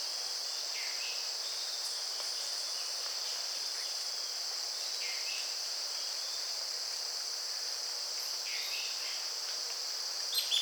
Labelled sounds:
Inambari Woodcreeper (Lepidocolaptes fatimalimae)
- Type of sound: song